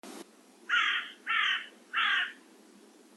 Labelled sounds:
Carrion Crow (Corvus corone)
- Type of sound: call
- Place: Augsburg, Siebenbrunn-Süd north, Germany
- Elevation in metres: 500
- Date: 2017-10-15 10:00